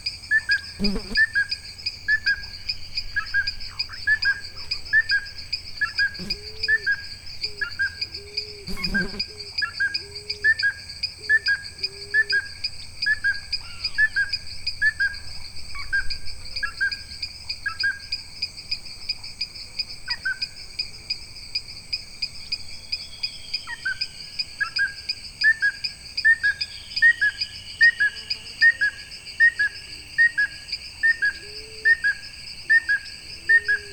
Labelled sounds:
Chestnut-headed Crake (Rufirallus castaneiceps)
- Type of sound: song